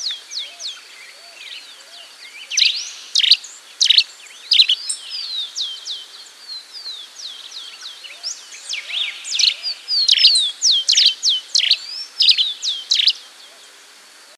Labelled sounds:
Grey-crested Finch (Lophospingus griseocristatus)